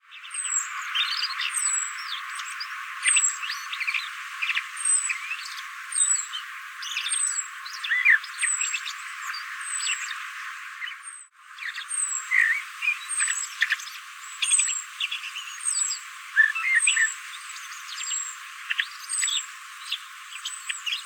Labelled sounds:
Common Blackbird (Turdus merula)
- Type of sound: subsong